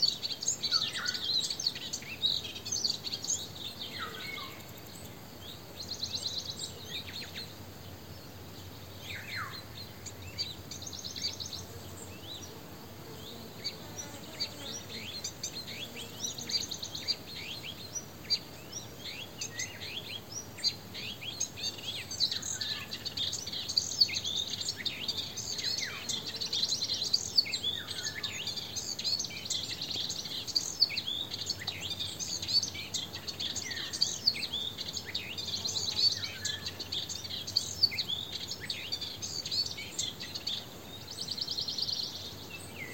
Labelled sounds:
Melodious Warbler (Hippolais polyglotta)
- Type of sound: song